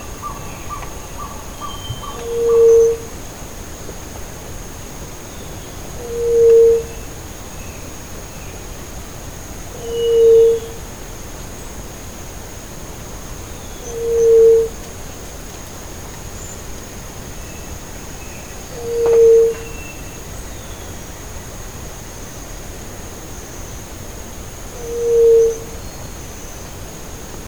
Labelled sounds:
Pallid Dove (Leptotila pallida)
- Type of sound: song